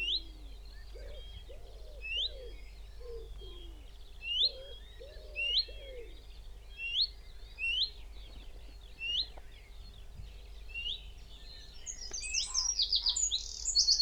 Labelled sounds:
Willow Warbler (Phylloscopus trochilus)